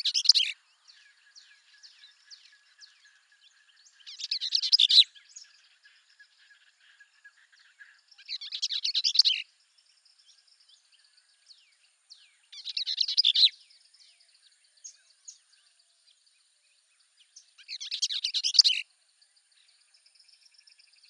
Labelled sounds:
Bell's Vireo (Vireo bellii)
- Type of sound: song